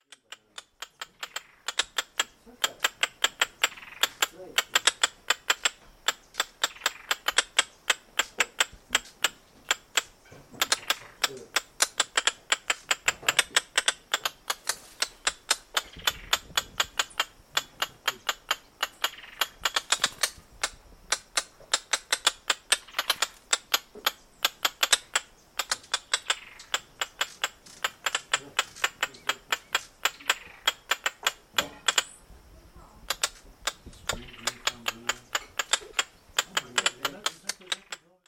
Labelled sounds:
Toucan Barbet (Semnornis ramphastinus)
- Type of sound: call
- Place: Paz de las Aves, Pichincha, Ecuador
- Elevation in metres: 1800
- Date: 2016-07-20 10:30
- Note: Two birds, one 'tokking' continually. Coming to fruit at garden feeder